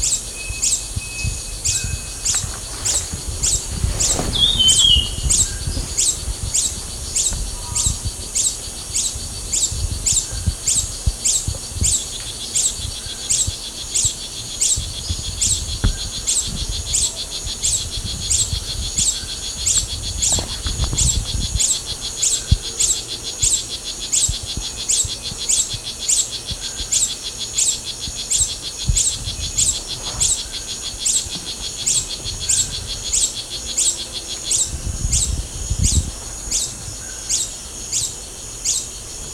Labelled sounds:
Long-billed Hermit (Phaethornis longirostris)
- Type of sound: song